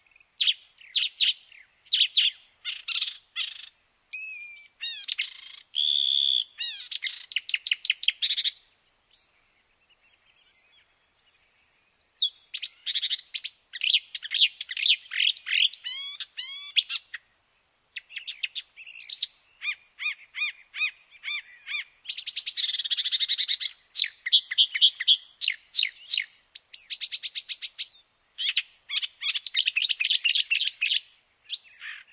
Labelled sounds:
Marsh Warbler (Acrocephalus palustris)